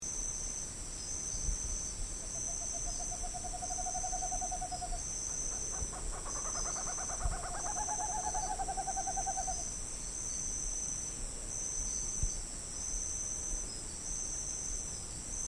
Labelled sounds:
Black-capped Screech Owl (Megascops atricapilla)
- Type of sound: Response to Playback
- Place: RPPN Chácara Edith, Brusque, Santa Catarina, Brazil
- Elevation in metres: 30
- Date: 2011-12-10 20:45
- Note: Couple response to playback of Long-tufted Screech-Owl (Megascops sanctaecatarinae)